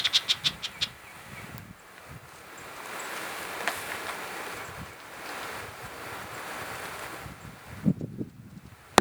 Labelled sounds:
Socorro Wren (Troglodytes sissonii)
- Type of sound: call
- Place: Isla Socorro--navy dockyard, Mexico
- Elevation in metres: 30
- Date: 2017-02-15 17:00
- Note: Recording unmodified